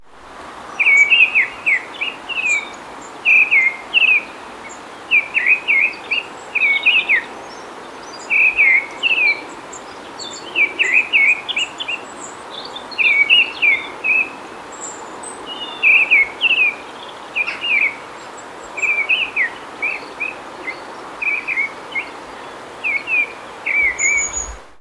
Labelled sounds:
Mistle Thrush (Turdus viscivorus)
- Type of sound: song
- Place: Arrondissement de Saint-Brieuc (near Guerlédan), Côtes-d'Armor, Brittany, France
- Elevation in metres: 120
- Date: 2022-01-16 17:00